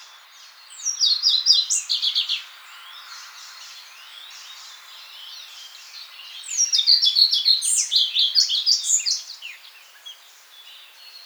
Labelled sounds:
European Pied Flycatcher (Ficedula hypoleuca)
- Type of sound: song
- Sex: male
- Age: adult
- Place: Oberer Ammerhof, Pähl (near Pähl), Oberbayern, Bayern, Germany
- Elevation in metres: 550
- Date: 2023-05-21 09:47
- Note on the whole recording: sings near a nesting box, on the edge of a sloping copse near the street, in the depths of which an Icterine Warbler sings. In 02:55 and 03:17 the weak voices of nestlings (?)